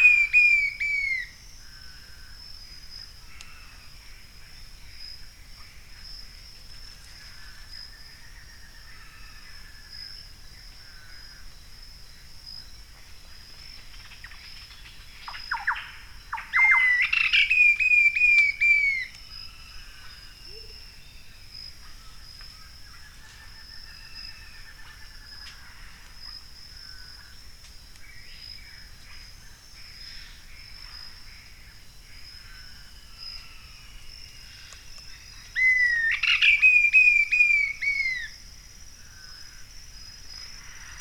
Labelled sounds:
Dusky-tailed Flatbill (Ramphotrigon fuscicauda)
- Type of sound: song